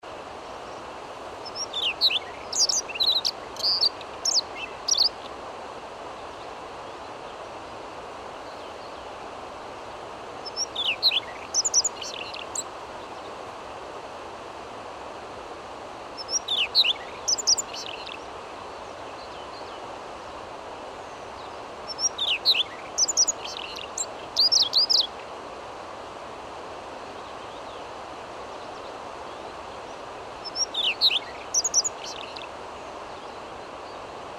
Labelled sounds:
Siberian Rubythroat (Calliope calliope)
- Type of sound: song
- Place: Kabansky District, Buryatiya Republits, Russian Federation
- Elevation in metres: 900
- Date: 2019-07-06 06:00